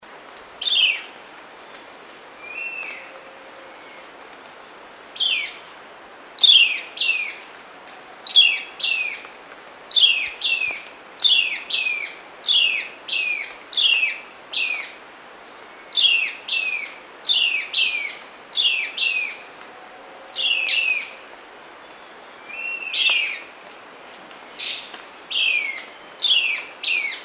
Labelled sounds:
Spotted Woodcreeper (Xiphorhynchus erythropygius)
- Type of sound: call
- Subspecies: aequatorialis
- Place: Tandayapa Bird Lodge, Tandayapa Valley, Pichincha, Ecuador
- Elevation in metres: 1820
- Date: 2007-03-04 06:40